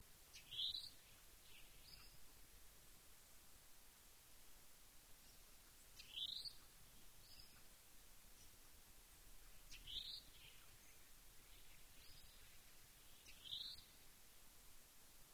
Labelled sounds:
Spotted Towhee (Pipilo maculatus)
- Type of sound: call
- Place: Mx, Distrito Federal, Lomas de Bezares, Calle Colina, Mexico
- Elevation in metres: 2400
- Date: 2015-06-07 10:00
- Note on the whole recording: record with wildtronic mono amplified